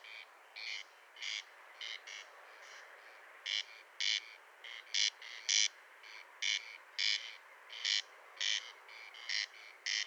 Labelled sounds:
Corn Crake (Crex crex)
- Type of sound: song